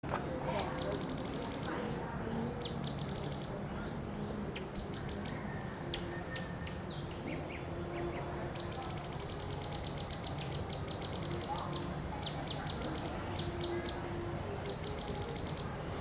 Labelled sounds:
Grey-headed Canary-flycatcher (Culicicapa ceylonensis)
- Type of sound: call
- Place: tx. Ninh Hòa, Khánh Hòa, Vietnam
- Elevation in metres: 10
- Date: 2016-01-08 08:30